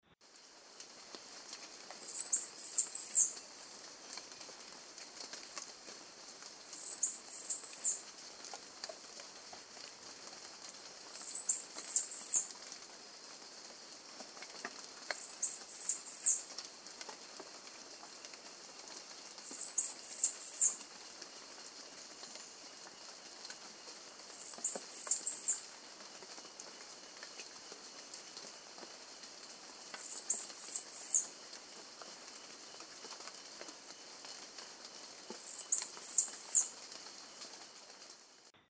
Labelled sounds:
Chestnut-capped Brushfinch (Arremon brunneinucha)
- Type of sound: song
- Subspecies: frontalis
- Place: Esmeraldas: Río Negro Chico, S of Alto Tambo, Ecuador
- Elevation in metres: 1100